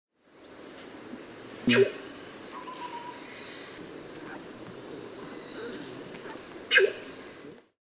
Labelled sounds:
Green-billed Coucal (Centropus chlororhynchos)
- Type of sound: call
- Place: Kudawa area, Sri Lanka
- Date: 2016-04-01 9:00